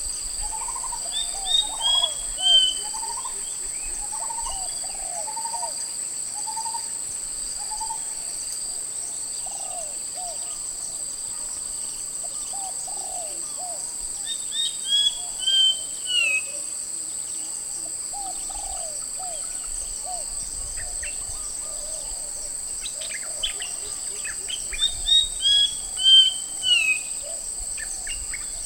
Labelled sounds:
Indochinese Cuckooshrike (Lalage polioptera)
- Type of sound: song
- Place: Cat Tien - grassland area, Vietnam
- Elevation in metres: 120
- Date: 2018-03-21 17:00